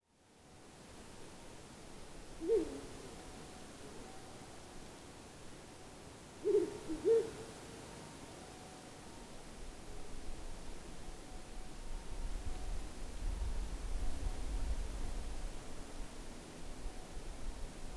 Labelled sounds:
Ural Owl (Strix uralensis)
- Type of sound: male song(compound hooting)
- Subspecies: japonica
- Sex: male
- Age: adult
- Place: Suburbs of Sapporo, Hokkaido, Japan
- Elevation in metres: 20
- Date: 2014-02-22 18:19
- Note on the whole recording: After an atypical song (start with ho-he-hyo 0:02), typical songs(start with ho-o 0:54, 1:38) are heard. No modified